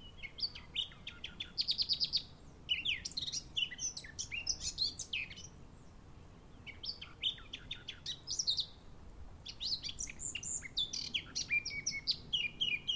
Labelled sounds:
Eurasian Blackcap (Sylvia atricapilla)
- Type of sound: song